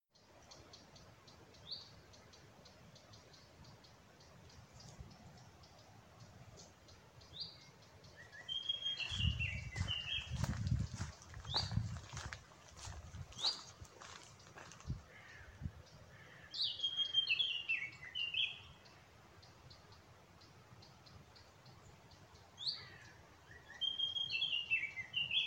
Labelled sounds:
Eurasian Blackcap (Sylvia atricapilla)
- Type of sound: song
- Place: Ludwigsburg (near Schwieberdingen), Stuttgart, Baden-Württemberg, Germany
- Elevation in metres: 260
- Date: 2021-07-13 09:30